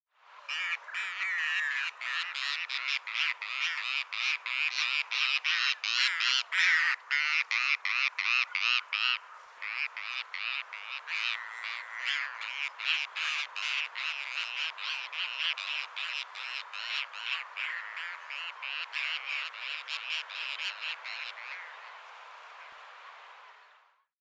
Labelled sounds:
Bonaparte's Gull (Chroicocephalus philadelphia)
- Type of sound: flight call
- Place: Parsons Beach Rd, Kennebunk, Maine, United States
- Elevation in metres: 0
- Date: 2012-05-18 15:30
- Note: flock flying over the inlet